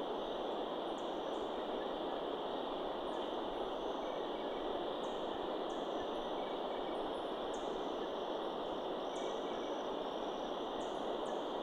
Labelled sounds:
Usambara Eagle-Owl (Bubo vosseleri)
- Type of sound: song